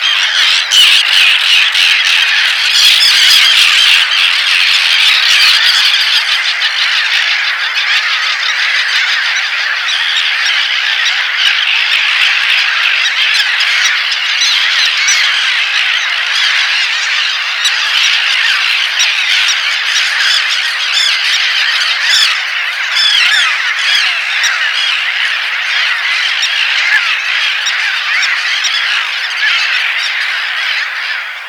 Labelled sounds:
Common Tern (Sterna hirundo)
- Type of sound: alarm call, call, flight call
- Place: Lansargues, Hérault, Occitanie, France
- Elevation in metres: 0
- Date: 2017-05-17 21:30